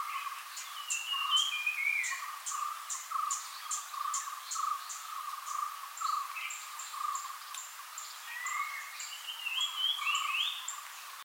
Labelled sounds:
Brown-cheeked Fulvetta (Alcippe poioicephala)
- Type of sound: song